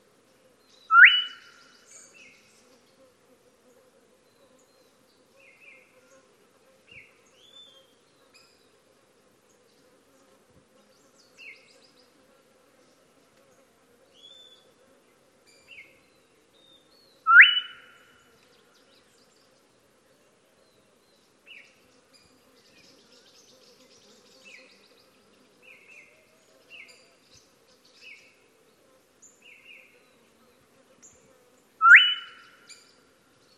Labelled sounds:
Pale-browed Tinamou (Crypturellus transfasciatus)
- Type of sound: song
- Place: Quebrada Frejolillo - Piura, Peru
- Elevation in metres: 500
- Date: 2015-07-05 07:30